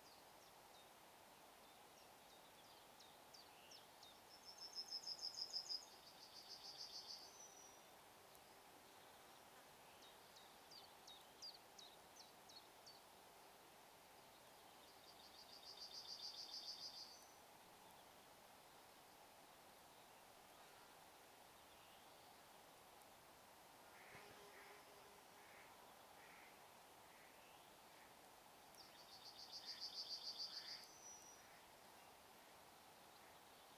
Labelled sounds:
Yellowhammer (Emberiza citrinella)
- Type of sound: song